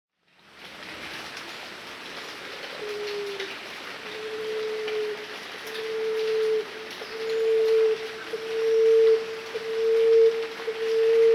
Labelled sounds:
Pacific Emerald Dove (Chalcophaps longirostris)
- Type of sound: song
- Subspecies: rogersi
- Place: Julatten, Mareeba Shire, Queensland, Australia
- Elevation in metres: 440
- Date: 2020-01-14 10:00